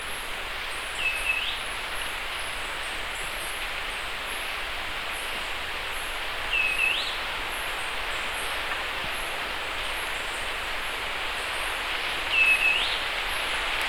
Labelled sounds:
Black-and-white Becard (Pachyramphus albogriseus)
- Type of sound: song
- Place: Macarao NP, SW entrance, Miranda 1400 -, Venezuela
- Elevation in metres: 1700
- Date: 1996-06-29 09:30